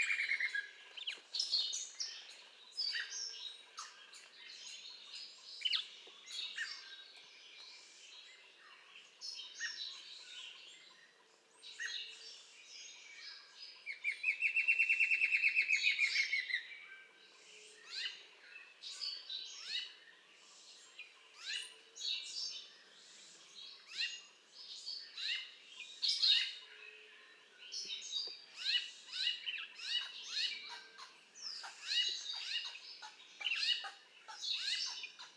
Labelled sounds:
Ivory-billed Woodcreeper (Xiphorhynchus flavigaster)
- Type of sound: song